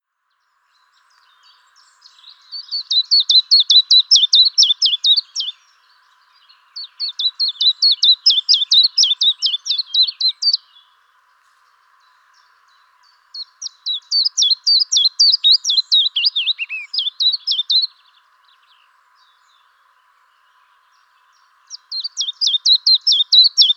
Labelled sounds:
Willow Warbler (Phylloscopus trochilus)
- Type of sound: song
- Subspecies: trochilus
- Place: Cambridge, Cambridgeshire, England, United Kingdom
- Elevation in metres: 10
- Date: 2016-05-12 07:00